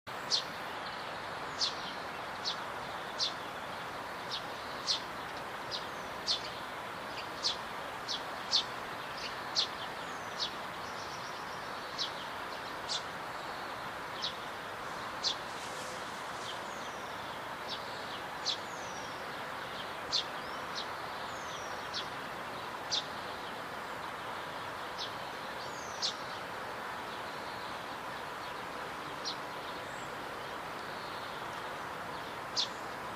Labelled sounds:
Eurasian Tree Sparrow (Passer montanus)
- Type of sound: call
- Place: parque del alamillo, sevilla, andalucía, Spain
- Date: 2015-06-28